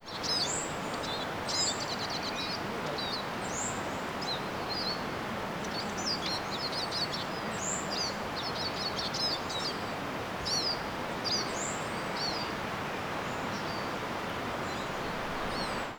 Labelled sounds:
Eurasian Siskin (Spinus spinus)
- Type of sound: call, song
- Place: Madeira, Madeira, Portugal
- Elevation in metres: 1100
- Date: 2016-04-28 19:35